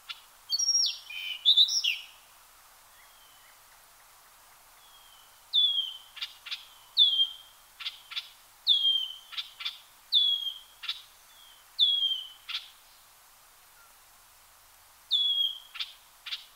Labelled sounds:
Blyth's Reed Warbler (Acrocephalus dumetorum)